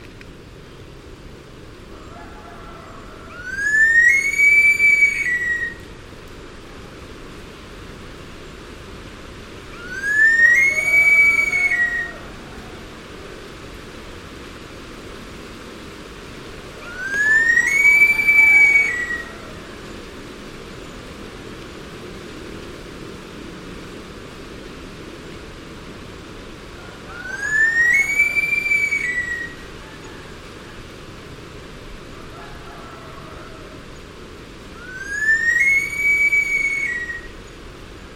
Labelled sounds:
Green-backed Kingfisher (Actenoides monachus)
- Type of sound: song